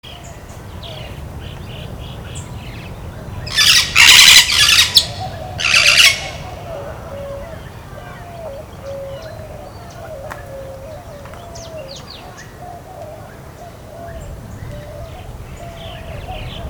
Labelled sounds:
White-fronted Amazon (Amazona albifrons)
- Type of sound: call
- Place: Provincia de Guanacaste, Costa Rica
- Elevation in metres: 200
- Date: 2017-01-22 05:30